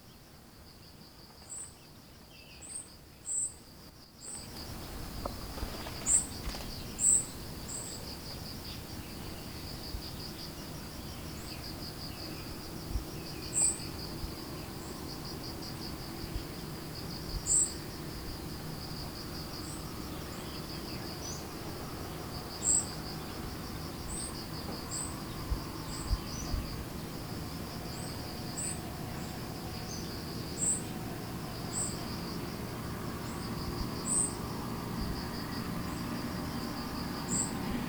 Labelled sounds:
Grey-backed Thrush (Turdus hortulorum)
- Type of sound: call